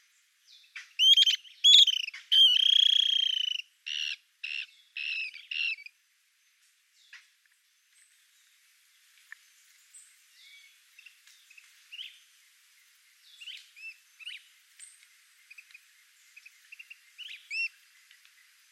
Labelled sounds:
Sad Flycatcher (Myiarchus barbirostris)
- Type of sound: call, song
- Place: Ecclesdown Rd, Jamaica
- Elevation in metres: 300
- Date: 2016-03-09 14:00